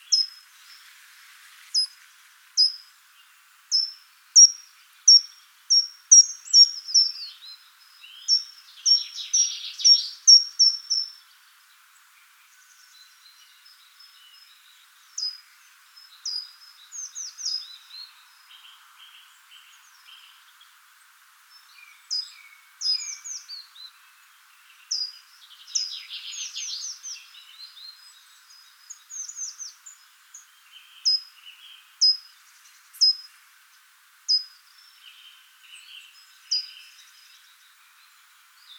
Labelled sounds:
Short-toed Treecreeper (Certhia brachydactyla)